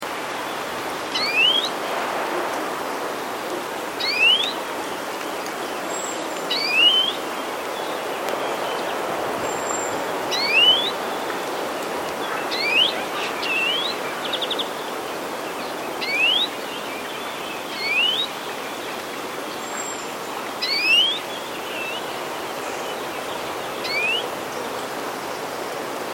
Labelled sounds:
European Greenfinch (Chloris chloris)
- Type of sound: call, tuit call
- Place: Enseada de Espiñeiro, Arousa, Pontevedra, Galicia, Spain
- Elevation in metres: 0
- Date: 2021-07-17 08:30